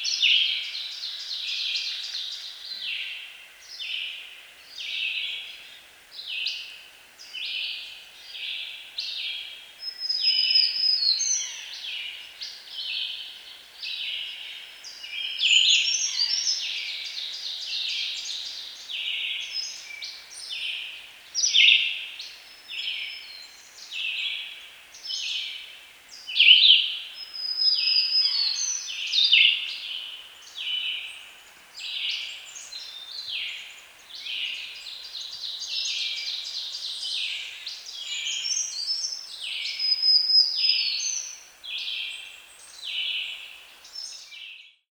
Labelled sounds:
Brown Creeper (Certhia americana)
- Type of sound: song